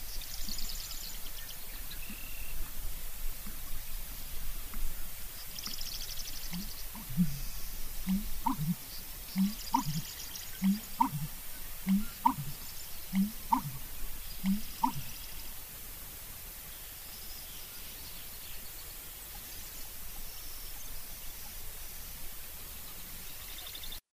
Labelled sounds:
American Bittern (Botaurus lentiginosus)
- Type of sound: song